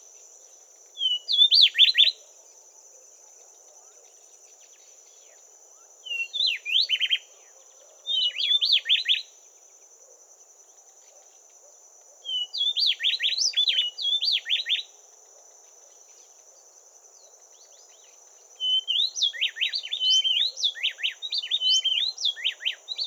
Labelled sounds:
Speckle-breasted Wren (Pheugopedius sclateri)
- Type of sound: duet
- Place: Ayampe river valley, Ecuador
- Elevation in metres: 80
- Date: 2023-01-26 07:00